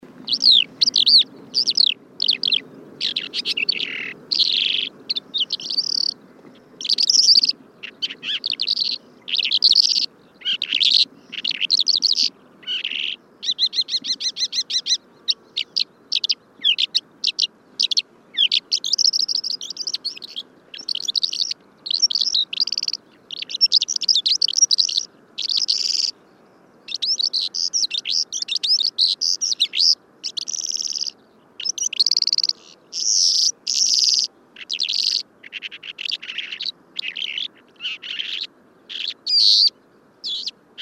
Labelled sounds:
Calandra Lark (Melanocorypha calandra)
- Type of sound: song
- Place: Timoneda d'Alfés, Segrià, Catalunya, Spain
- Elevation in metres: 190
- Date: 2019-04-15 12:30
- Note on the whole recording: Perched on a bush. Some mimicry: Emberiza calandra 1:44, Pica pica 2:39 and others: eurasian skylark, common kestrel , meadow pipit, linnet...(?)